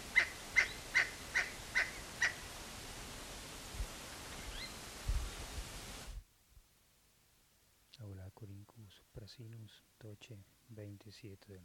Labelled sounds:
White-throated Toucanet (Aulacorhynchus albivitta)
- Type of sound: song